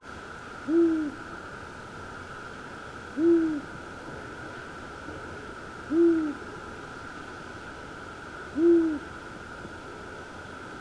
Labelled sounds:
Long-eared Owl (Asio otus)
- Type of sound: song
- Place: Moraleja de Mata Cabras, Avila Province, Spain
- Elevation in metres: 800
- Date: 2013-03-30 20:28